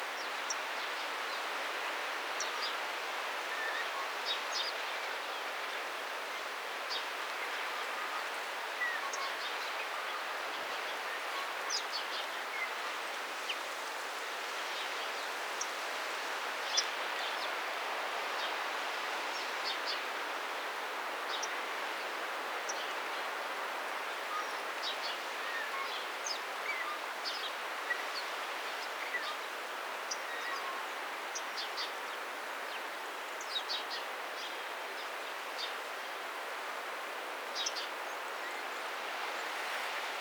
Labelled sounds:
Yellowhammer (Emberiza citrinella)
- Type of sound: flight call
- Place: Île-de-Sein, Finistère, Bretagne, France
- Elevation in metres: 0
- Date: 2020-10-31 09:00
- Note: Yellowhammer or Pine Bunting